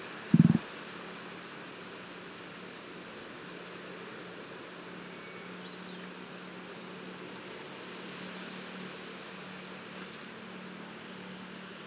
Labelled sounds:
Yellow-browed Bunting (Emberiza chrysophrys)
- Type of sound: call
- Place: Dongyin Vegetation Garden, Taiwan
- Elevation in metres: 20
- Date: 2021-04-18 09:30